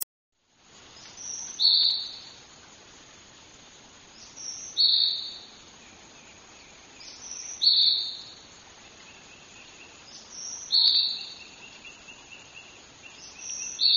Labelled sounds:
White-breasted Wood Wren (Henicorhina leucosticta)
- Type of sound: call
- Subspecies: leucosticta
- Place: Brownsberg, Suriname
- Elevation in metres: 500
- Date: 2006-03-01 07:00